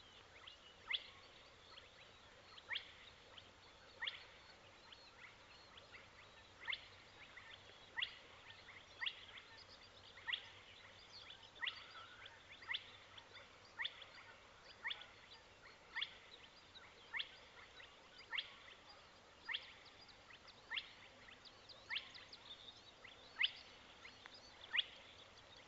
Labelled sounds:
Spotted Crake (Porzana porzana)
- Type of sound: song